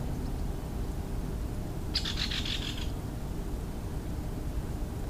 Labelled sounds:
Great Spotted Woodpecker (Dendrocopos major)
- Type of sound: call
- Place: Hobro, Mariagerfjord Municipality, North Denmark Region, Denmark
- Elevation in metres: 20
- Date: 2022-08-11 19:54